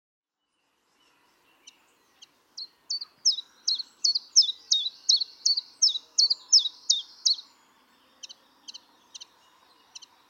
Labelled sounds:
Common Chiffchaff (Phylloscopus collybita)
- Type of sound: song
- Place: Mechels Broek, Mechelen, Antwerpen, Belgium
- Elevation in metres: 0
- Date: 2020-05-31 06:00